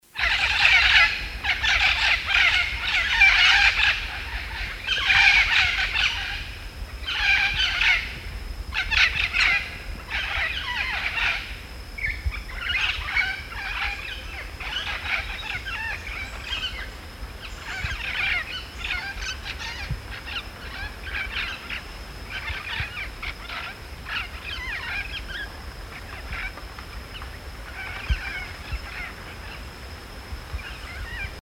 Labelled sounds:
Scaly-naped Amazon (Amazona mercenarius)
- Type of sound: flight call
- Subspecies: canipalliata
- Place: Magdalena: San Lorenzo ridge, Sierra Nevada de Santa Marta, Colombia
- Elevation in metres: 1820
- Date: 2007-02-04 16:25
- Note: Group of 9. Krabbe (2008) cut 2. Tape reference: A 36-42. Over humid forest